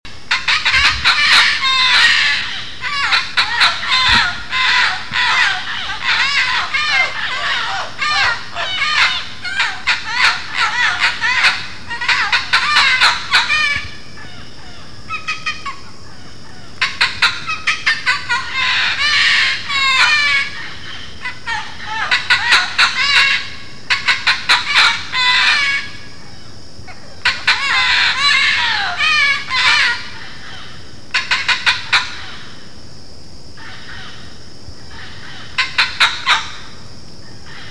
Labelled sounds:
Red-throated Caracara (Ibycter americanus)
- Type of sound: song
- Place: Saracá-Taquera National Forest, Porto Trombetas, PA, Brazil
- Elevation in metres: 150
- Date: 2008-06-10